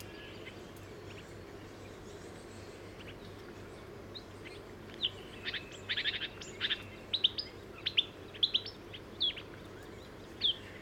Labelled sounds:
Marsh Warbler (Acrocephalus palustris)
- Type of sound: song